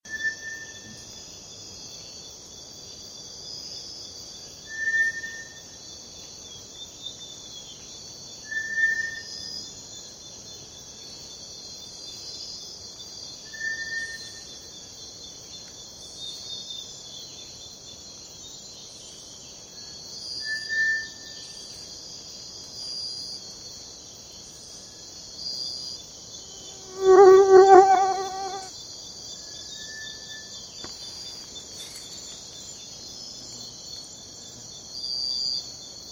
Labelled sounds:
Cinereous Tinamou (Crypturellus cinereus)
- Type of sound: song
- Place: Caura - Las Trincheras, Venezuela
- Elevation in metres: 60
- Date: 2010-03-04 00:00